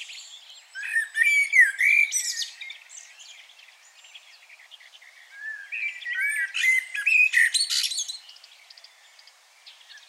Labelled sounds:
Common Blackbird (Turdus merula)
- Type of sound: song